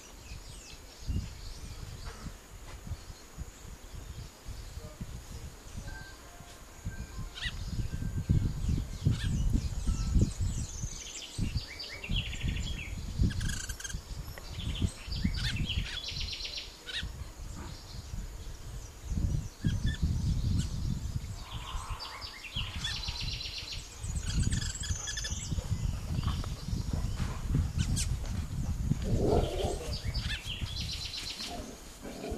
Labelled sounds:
Apical Flycatcher (Myiarchus apicalis)
- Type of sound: call, song
- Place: Laguna del Sonso [Colombia], Colombia
- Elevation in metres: 1000
- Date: 2010-02-01 11:25